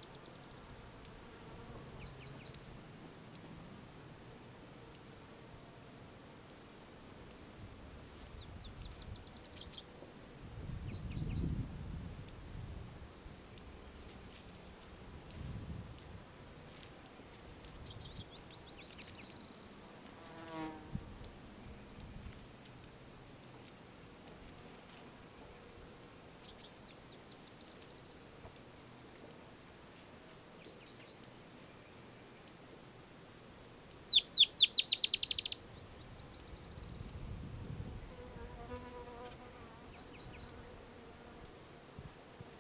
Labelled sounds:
Black-chinned Sparrow (Spizella atrogularis)
- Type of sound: song